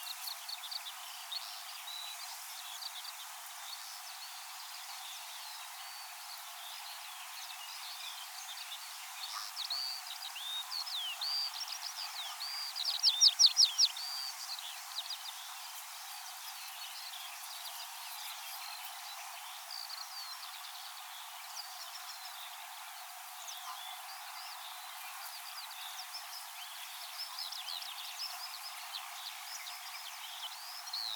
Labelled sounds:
Tree Pipit (Anthus trivialis)
- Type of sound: song